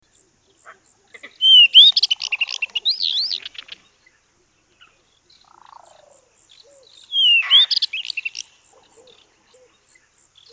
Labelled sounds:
Black Scrub Robin (Cercotrichas podobe)
- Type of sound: song
- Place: Bilen Lodge, Ethiopia
- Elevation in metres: 800
- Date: 2014-12-22 17:45
- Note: song in response to playback from a bird perched on top of a large bush at the brushy margin to a large marsh